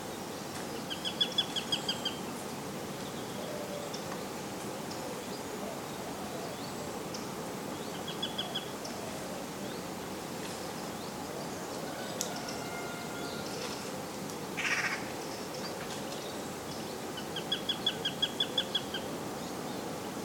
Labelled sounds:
Eurasian Sparrowhawk (Accipiter nisus)
- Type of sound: alarm call
- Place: Pleubian, Côtes-d'Armor, Bretagne, France
- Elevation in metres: 30
- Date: 2020-08-01 06:30